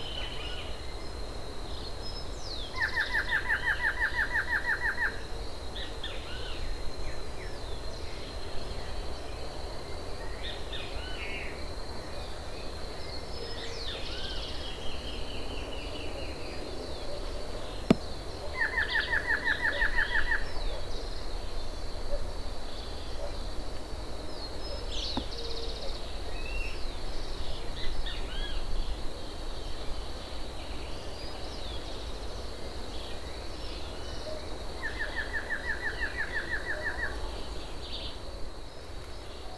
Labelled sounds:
Variable Antshrike (Thamnophilus caerulescens)
- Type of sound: song